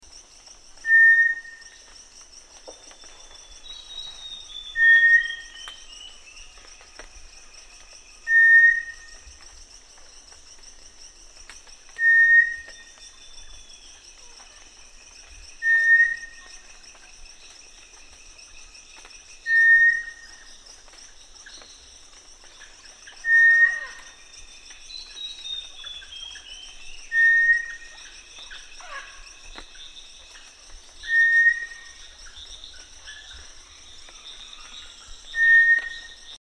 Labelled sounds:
Cinereous Tinamou (Crypturellus cinereus)
- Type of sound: song
- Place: Porto Velho, Rondônia, Brazil
- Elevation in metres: 110
- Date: 2015-06-16 08:00